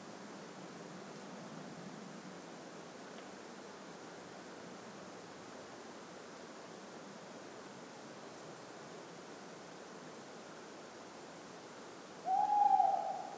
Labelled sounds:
Tawny Owl (Strix aluco)
- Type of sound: song